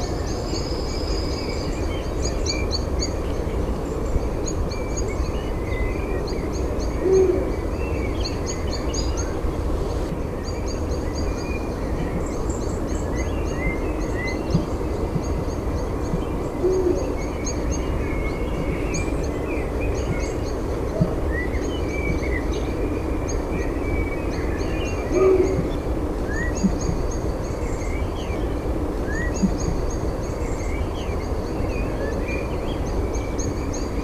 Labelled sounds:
Eurasian Eagle-Owl (Bubo bubo)
- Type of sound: song